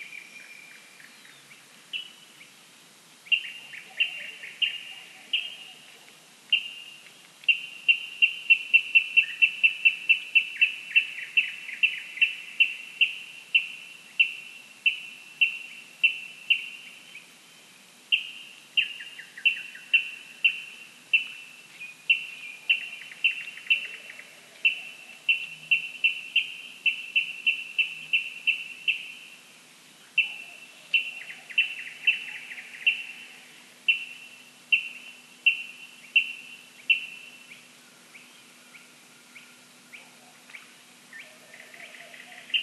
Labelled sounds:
Water Rail (Rallus aquaticus)
- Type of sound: song